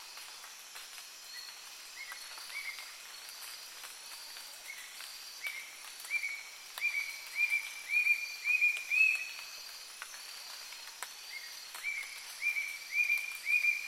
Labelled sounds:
Bright-rumped Attila (Attila spadiceus)
- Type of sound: song
- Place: ZF3, Km 41, Manaus, Brazil
- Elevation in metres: 130
- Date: 2014-04-27 07:00